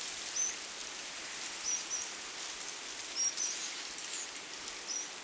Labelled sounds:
Yellow-browed Warbler (Phylloscopus inornatus)
- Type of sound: aberrant, call, short call
- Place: Ouessant, Finistère, Bretagne, France
- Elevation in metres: 30
- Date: 2021-11-12 09:30